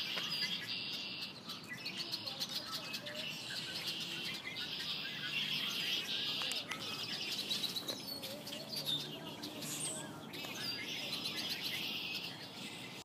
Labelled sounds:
Red-winged Blackbird (Agelaius phoeniceus)